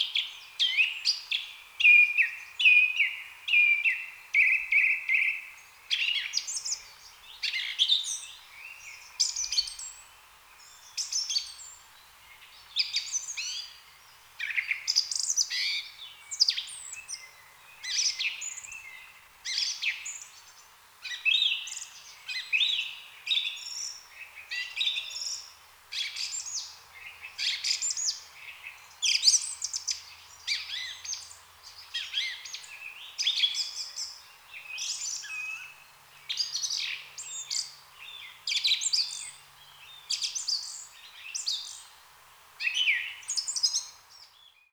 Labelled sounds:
Song Thrush (Turdus philomelos)
- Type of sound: song